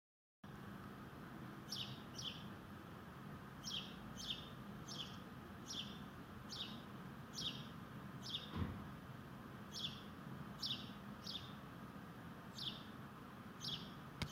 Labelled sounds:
Italian Sparrow (Passer italiae)
- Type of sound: song
- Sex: male
- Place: Arezzo, Provincia di Arezzo, Toscana, Italy
- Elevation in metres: 260
- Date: 2021-03-24 11:30